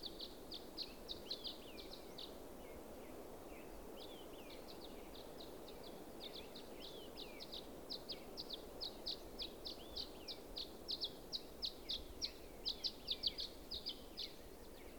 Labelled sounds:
Violet-green Swallow (Tachycineta thalassina)